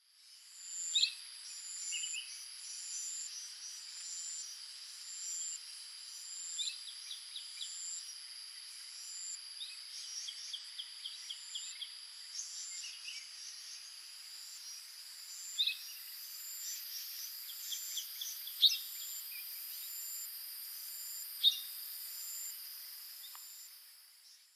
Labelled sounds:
Striated Swallow (Cecropis striolata)
- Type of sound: flight call
- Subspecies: stanfordi
- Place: Green Climbers Home, Thakhek, Khammouane, Laos
- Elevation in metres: 220
- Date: 2021-07-11 07:30
- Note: 1-2 ind. flying low in the valley, nearby breeding sites